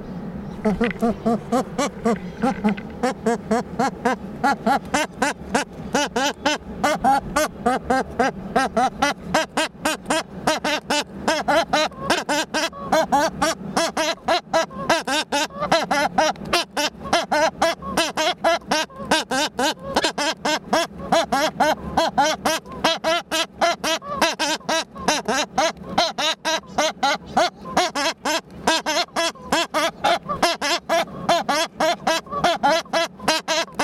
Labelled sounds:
Cory's Shearwater (Calonectris borealis)
- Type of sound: call